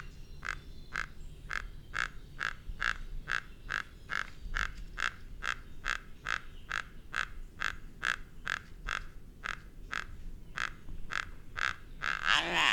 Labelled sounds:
Horned Guan (Oreophasis derbianus)